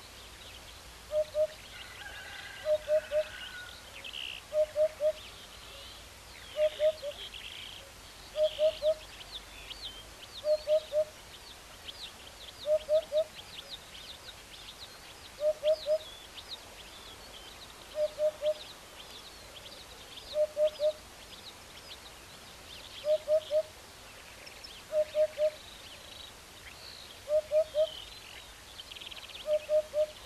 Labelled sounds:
Eurasian Hoopoe (Upupa epops)
- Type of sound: song